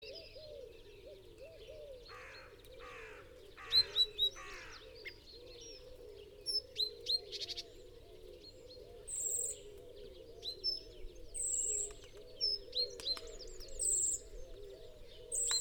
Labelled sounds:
Great Tit (Parus major)
- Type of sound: call
- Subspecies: newtoni
- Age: adult
- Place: Ryedale District, (near Helperthorpe), North Yorkshire, England, United Kingdom
- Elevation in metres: 80
- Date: 2020-03-22 06:30
- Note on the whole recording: Great tit call ... Zoom H5 with DPA 4060s ... not filtered ... taken from extended recording